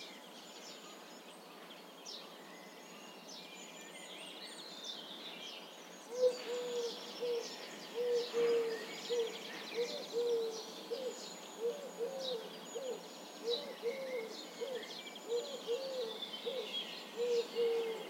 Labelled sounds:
Eurasian Collared Dove (Streptopelia decaocto)